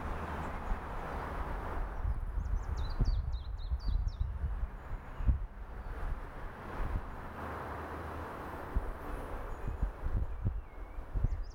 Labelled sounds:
Willow Warbler (Phylloscopus trochilus)
- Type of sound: song